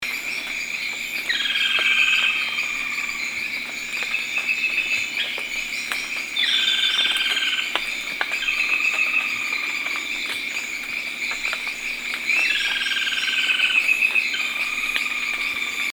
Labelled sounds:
Olive-backed Foliage-gleaner (Automolus infuscatus)
- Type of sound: canto
- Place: Abunã - Transecto 11 - ME, Porto Velho-RO, Rondônia, Brazil
- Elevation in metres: 115
- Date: 2015-11-07 05:45
- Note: habitat:Amazônia - Terra Firme; recorder:Sony PCM-M10; microphone:Sennheiser ME-066; volume setting:7.; weather:Nublado